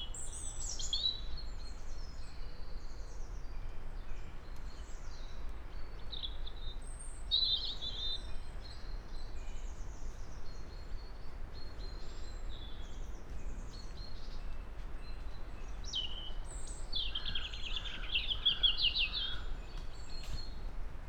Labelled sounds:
European Robin (Erithacus rubecula)
- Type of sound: song